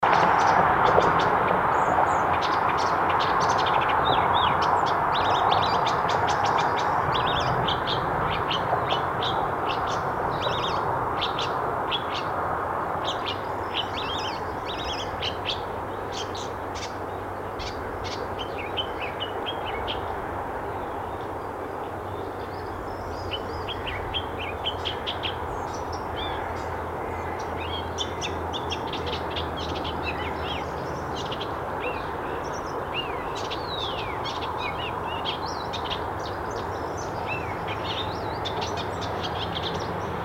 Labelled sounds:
Icterine Warbler (Hippolais icterina)
- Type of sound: song
- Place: Near Yeghegnadzor, Armenia
- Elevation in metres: 1100
- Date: 2019-05-06 16:30
- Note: Unusual record for Armenia and apparently first record for this province. Located by song (singing frequently) and photographed